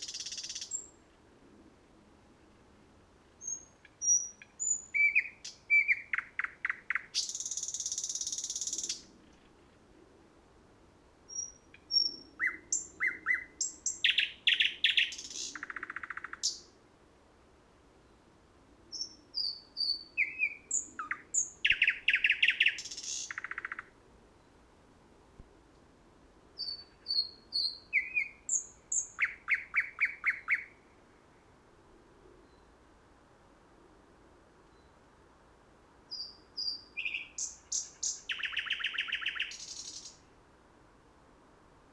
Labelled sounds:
Thrush Nightingale (Luscinia luscinia)
- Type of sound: song